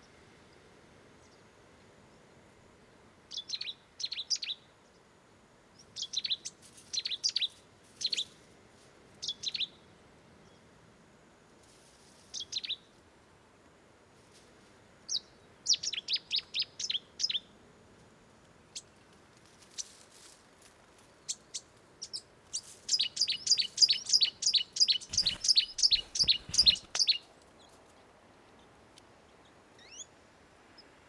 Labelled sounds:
Cetti's Warbler (Cettia cetti)
- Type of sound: song